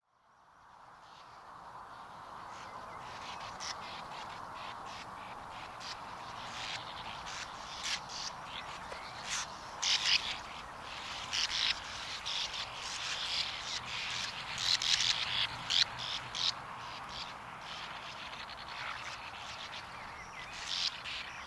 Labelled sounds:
Sand Martin (Riparia riparia)
- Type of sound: call, flight call, song
- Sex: female, male
- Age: adult
- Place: Nyköping Municipality, Södermanland County, Sweden
- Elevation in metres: 50
- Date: 2022-06-06
- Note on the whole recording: Amanecer en una colonia de cría ubicada en una cantera en uso